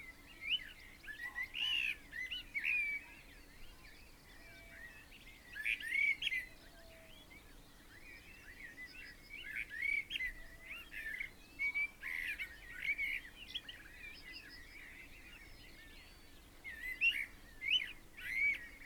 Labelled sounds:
Common Blackbird (Turdus merula)